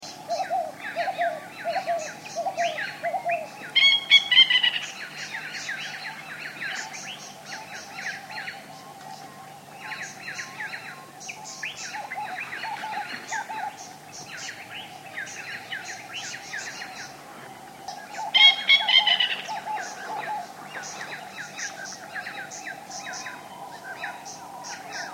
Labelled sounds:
White-throated Francolin (Campocolinus albogularis)
- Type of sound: song
- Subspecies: buckleyi
- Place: Mole National Park, Ghana
- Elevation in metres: 460
- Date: 2014-03-03 07:00